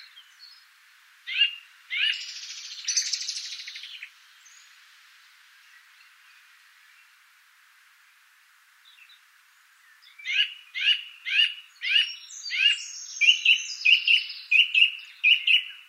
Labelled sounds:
Song Thrush (Turdus philomelos)
- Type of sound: song